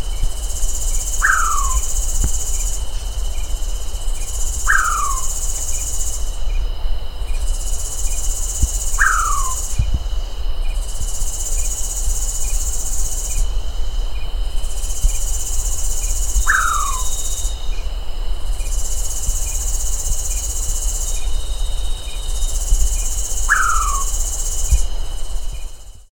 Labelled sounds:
Ocellated Poorwill (Nyctiphrynus ocellatus)
- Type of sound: song